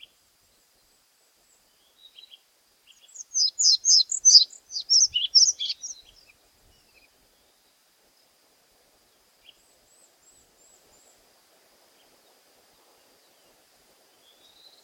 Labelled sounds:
Semicollared Flycatcher (Ficedula semitorquata)
- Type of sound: song